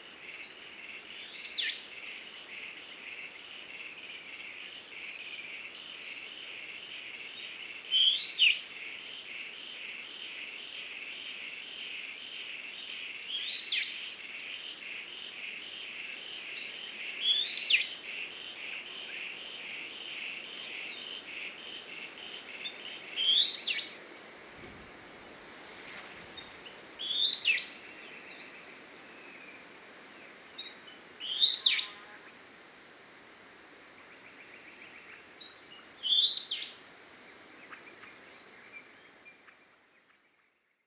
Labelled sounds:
Eastern Bristlebird (Dasyornis brachypterus)
- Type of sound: song